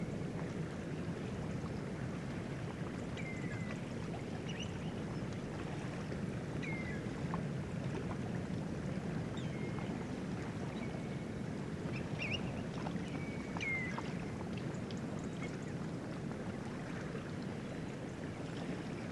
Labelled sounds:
Spotted Redshank (Tringa erythropus)
- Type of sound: flight call
- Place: Barleycove, County Cork, Ireland
- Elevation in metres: 0
- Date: 2022-11-04 07:59